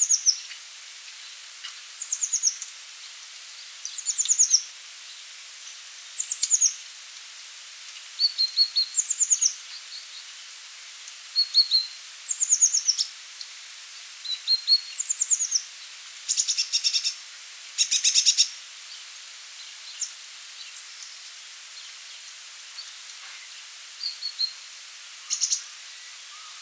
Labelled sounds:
Eurasian Blue Tit (Cyanistes caeruleus)